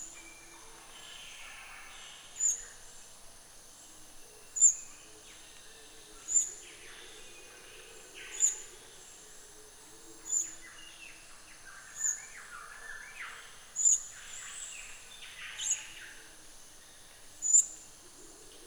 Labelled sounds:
Banggai Jungle Flycatcher (Cyornis pelingensis)
- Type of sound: call